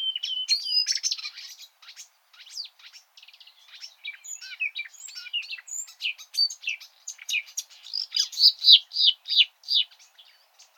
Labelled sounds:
Marsh Warbler (Acrocephalus palustris)
- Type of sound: song